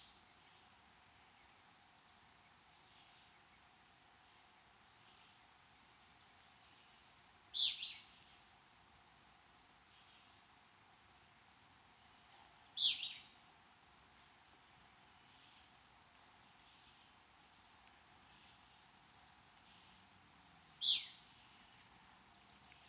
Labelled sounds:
Euler's Flycatcher (Lathrotriccus euleri)
- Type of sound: song